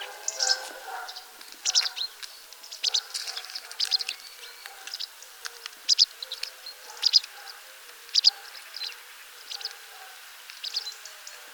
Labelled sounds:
White Wagtail (Motacilla alba)
- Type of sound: call
- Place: Pleugriffet, Morbihan, Bretagne, France
- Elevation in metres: 110
- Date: 2016-11-06 08:00
- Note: Recorded with Tascam DR05 and amplified parabole Wildtronics, mono model - Normalized with Audacity - Filter Bass - 56 - Pleugriffet, Querant, 06/11/2016, 8h03 AM. Flying under the rain. Dogs